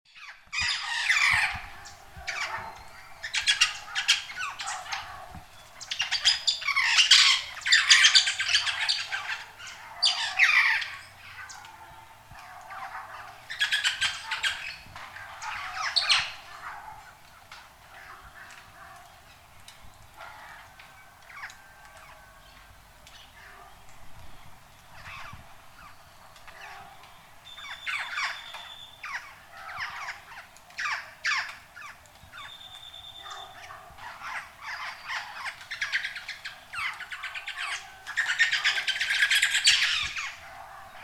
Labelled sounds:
White-fronted Amazon (Amazona albifrons)
- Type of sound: call
- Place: Tegucigalpa, Francisco Morazán, Honduras
- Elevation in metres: 1000
- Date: 2015-04-20 06:30
- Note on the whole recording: Perched calls, flock of 8 birds. Amplified recording